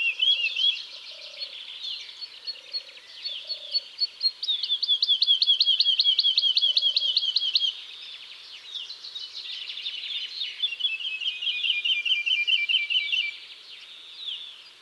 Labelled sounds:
Woodlark (Lullula arborea)
- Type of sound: song